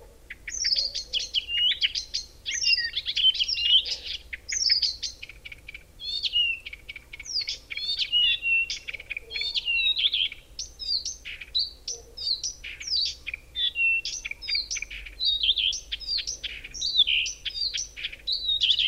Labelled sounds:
Blyth's Reed Warbler (Acrocephalus dumetorum)